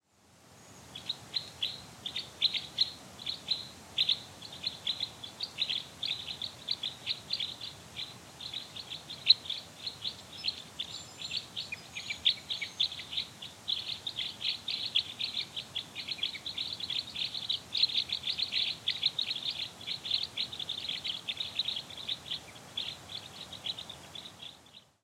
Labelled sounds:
Red Crossbill (Loxia curvirostra)
- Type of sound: flight call
- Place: Överrödå, Umeå, Västerbottens län, Sweden
- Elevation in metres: 280
- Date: 2024-02-20 08:00